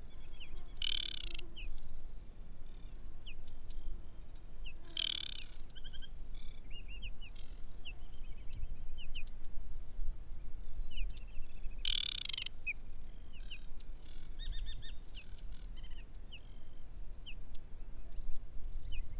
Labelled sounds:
Aquatic Warbler (Acrocephalus paludicola)
- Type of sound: song